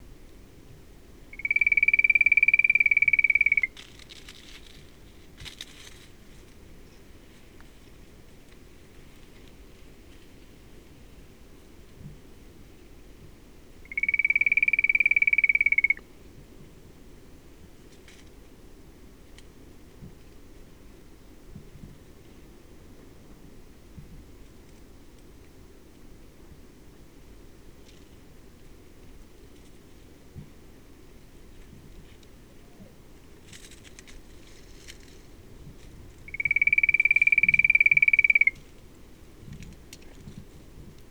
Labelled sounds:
Olive-crowned Crescentchest (Melanopareia maximiliani)
- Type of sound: song
- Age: adult
- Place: Alto Calilegua, Jujuy, Argentina
- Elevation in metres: 2700
- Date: 2023-06-22 10:22
- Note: Vocalizing from a very dense bushy and grassy slopes close to Alto Calilegua. Begins to climb to the highest bushes´s point. birds not seen just heard